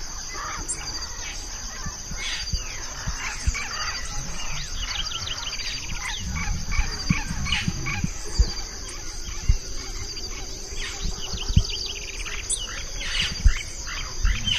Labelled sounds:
Orange-winged Amazon (Amazona amazonica)
- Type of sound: song